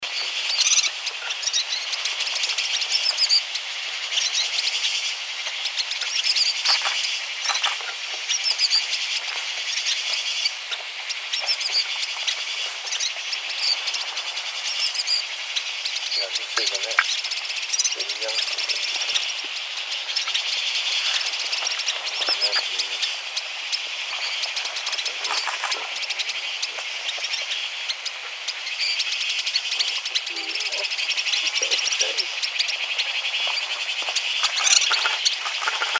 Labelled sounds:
Black-chinned Yuhina (Yuhina nigrimenta)
- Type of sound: call
- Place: Emei Feng, Fujian, China
- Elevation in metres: 1000
- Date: 2014-05-14 08:12